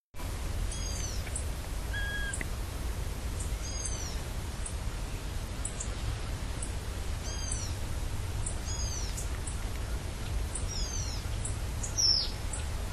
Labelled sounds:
Swainson's Flycatcher (Myiarchus swainsoni)
- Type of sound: call
- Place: Baraúna, Rio Grande do Norte, Brazil
- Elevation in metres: 150
- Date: 2018-04-03 08:06